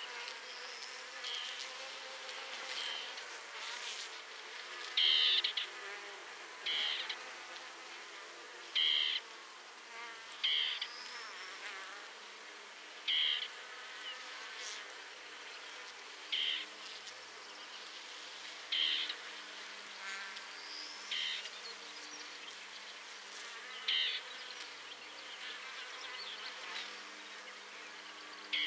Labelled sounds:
Dartford Warbler (Curruca undata)